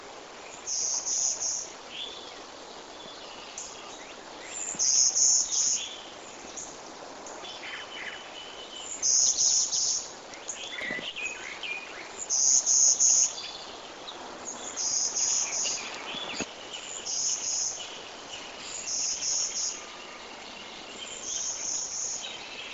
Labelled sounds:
Golden-winged Warbler (Vermivora chrysoptera)
- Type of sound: song
- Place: Knoxville, Tennessee, United States
- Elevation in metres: 300
- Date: 2008-04-29 07:30